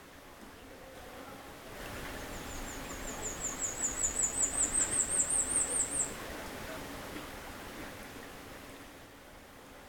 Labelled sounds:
Brown-capped Whitestart (Myioborus brunniceps)
- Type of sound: song
- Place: Mina Clavero, Córdoba, Argentina
- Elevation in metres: 1000
- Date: 2021-10-09 15:30
- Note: Bosque del Chaco Serrano en la Quebrada la Gloria (finales de la estación seca)